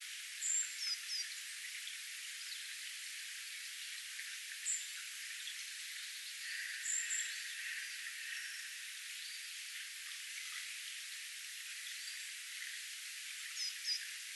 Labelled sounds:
Coal Tit (Periparus ater)
- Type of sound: call
- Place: Siebentischwald, Augsburg, Bavarian Swabia, Bavaria, Germany
- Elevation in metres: 500
- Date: 2014-08-28 08:00